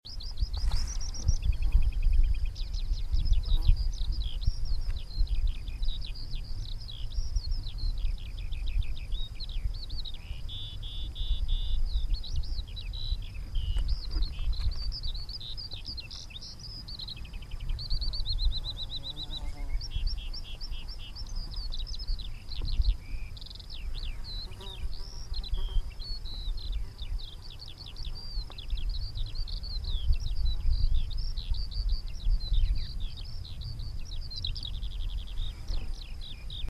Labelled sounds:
Eurasian Skylark (Alauda arvensis)
- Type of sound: song
- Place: Pitões das Junias, Montalegre, Vila Real, Portugal
- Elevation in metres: 1100
- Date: 2018-07-07 18:28